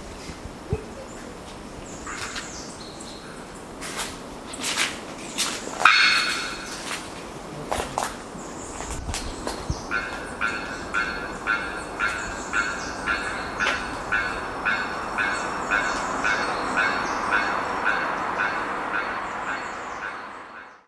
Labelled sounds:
Bearded Bellbird (Procnias averano)
- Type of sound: song